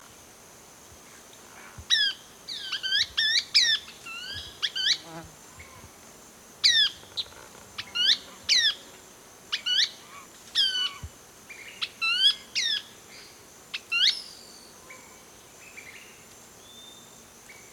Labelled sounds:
White-lored Spinetail (Synallaxis albilora)
- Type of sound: song
- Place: Transpantaneira, Mato Grosso, Brazil
- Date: 2005-07-28 11:00
- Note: ID certainty 100%. (Archiv. tape 376 side B track 32 seq. A)